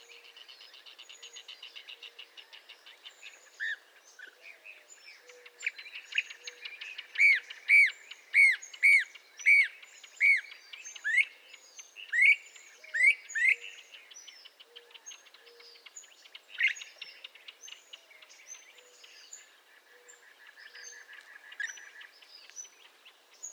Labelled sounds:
Brown-crested Flycatcher (Myiarchus tyrannulus)